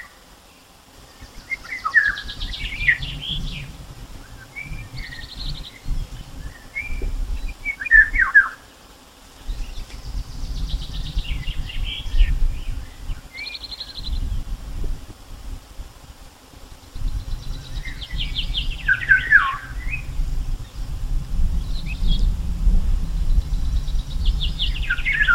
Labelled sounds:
Eurasian Golden Oriole (Oriolus oriolus)
- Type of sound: song